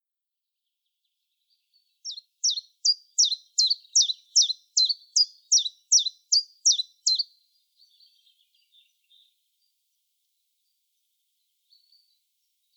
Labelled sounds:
Common Chiffchaff (Phylloscopus collybita)
- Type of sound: song
- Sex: male
- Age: adult
- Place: Essen-Werden, Ruhrgebiet, Nordrhein-Westfalen, Germany
- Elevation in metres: 90
- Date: 2017-04-10 13:00